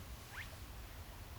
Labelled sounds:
Spotted Crake (Porzana porzana)
- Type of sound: nocturnal flight call
- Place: Wijgmaal, Vlaams-Brabant, Vlaanderen, Belgium
- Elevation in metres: 20
- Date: 2020-08-09 23:30